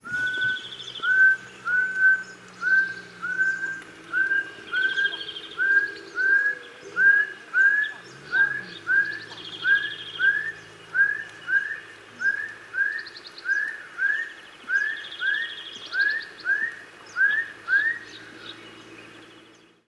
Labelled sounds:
Rufous-throated Partridge (Arborophila rufogularis)
- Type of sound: song
- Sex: male
- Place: Doi Ang Khang, North Western Thailand, Thailand
- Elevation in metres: 1400
- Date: 2011-12-16 06:00